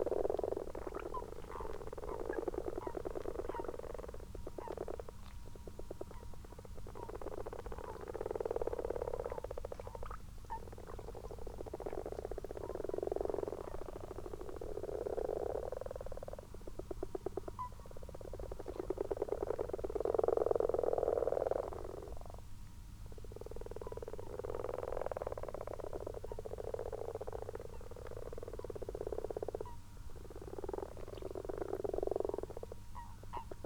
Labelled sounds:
Common Frog (Rana temporaria)
- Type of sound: advertisement call